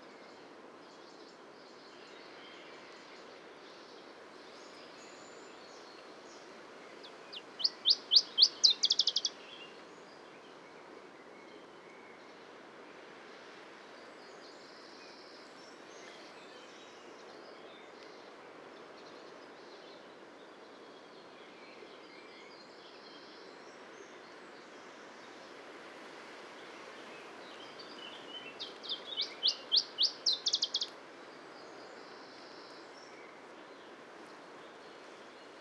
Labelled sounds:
Iberian Chiffchaff (Phylloscopus ibericus)
- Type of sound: song